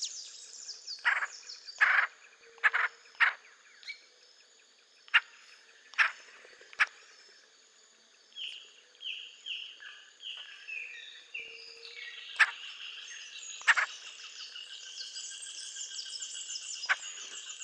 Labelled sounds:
Chopi Blackbird (Gnorimopsar chopi)
- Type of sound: call
- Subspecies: megistus
- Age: adult
- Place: Barba Azul Nature Reserve, Beni, Bolivia
- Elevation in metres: 150
- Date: 2021-11-16 16:07
- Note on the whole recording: harsh chek and growl calls